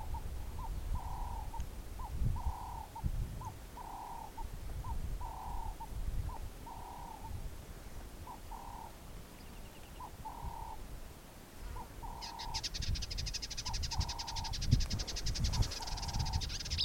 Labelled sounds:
Village Indigobird (Vidua chalybeata)
- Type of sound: song